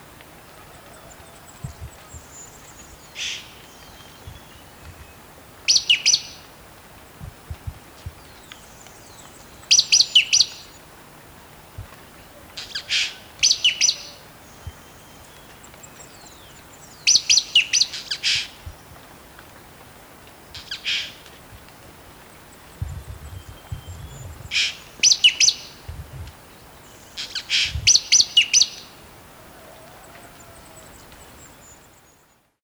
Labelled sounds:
Beautiful Jay (Cyanolyca pulchra)
- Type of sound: song